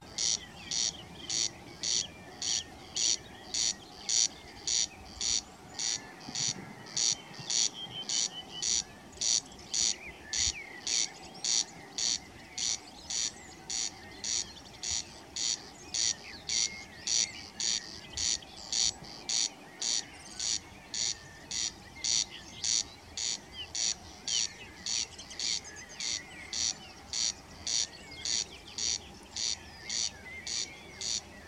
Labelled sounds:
Corn Crake (Crex crex)
- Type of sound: call
- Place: Weurt, Beuningen, Gelderland, Netherlands
- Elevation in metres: 10
- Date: 2018-06-13 05:00